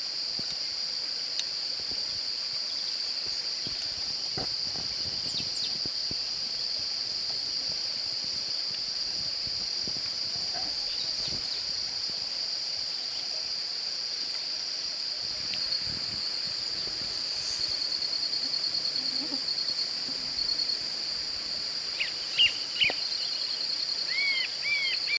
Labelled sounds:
Orange-breasted Thornbird (Phacellodomus ferrugineigula)
- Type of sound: song